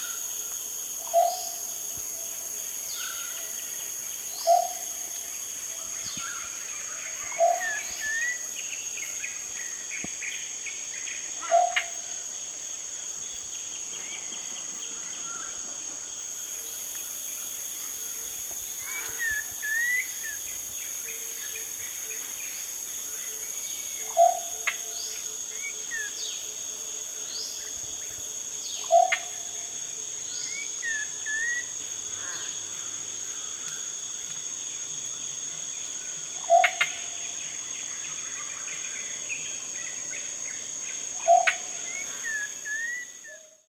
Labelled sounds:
Lühder's Bushshrike (Laniarius luehderi)
- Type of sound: call